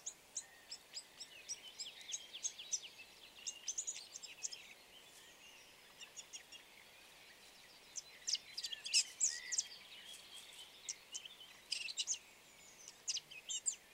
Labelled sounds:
Red-backed Shrike (Lanius collurio)